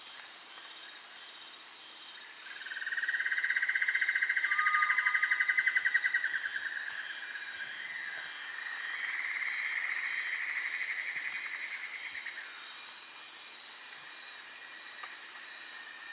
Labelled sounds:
Cinnamon-throated Woodcreeper (Dendrexetastes rufigula)
- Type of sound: song